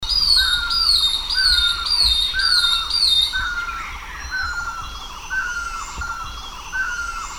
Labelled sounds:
Long-tailed Broadbill (Psarisomus dalhousiae)
- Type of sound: call
- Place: Zhemgang, Zhemgang District, Bhutan
- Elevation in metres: 600
- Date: 2020-04-20 07:00